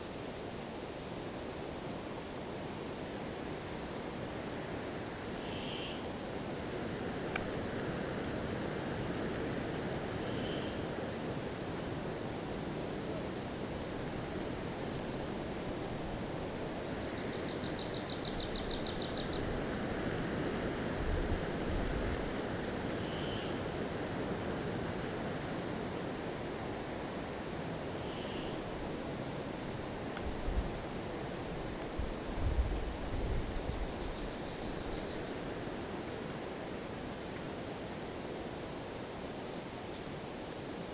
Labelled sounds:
Arctic Warbler (Phylloscopus borealis)
- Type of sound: song